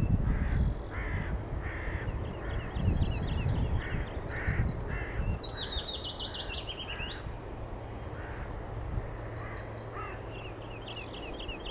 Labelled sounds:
Willow Warbler (Phylloscopus trochilus)
- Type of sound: song